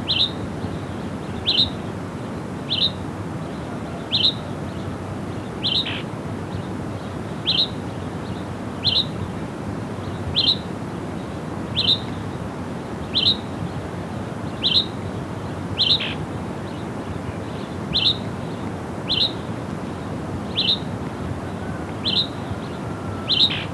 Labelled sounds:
Sierran Elaenia (Elaenia pallatangae)
- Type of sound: dawn song